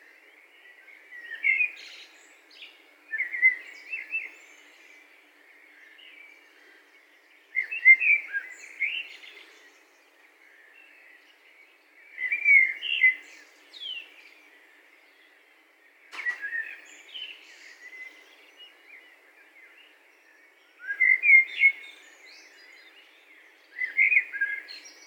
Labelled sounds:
Common Blackbird (Turdus merula)
- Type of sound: song